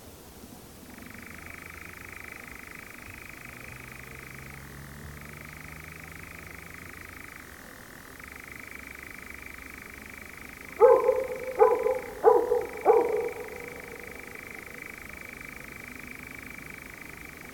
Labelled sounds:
European Nightjar (Caprimulgus europaeus)
- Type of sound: call, flight call, song
- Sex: female, male
- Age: adult
- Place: Escautpont, Nord, Hauts-de-France, France
- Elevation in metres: 30
- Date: 2020-05-25 22:30
- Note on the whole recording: Chant du mâle, cris du couple et claquements d'ailes